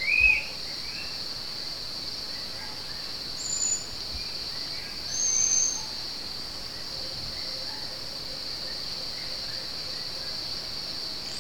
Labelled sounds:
Blue-breasted Blue Flycatcher (Cyornis herioti)
- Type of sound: song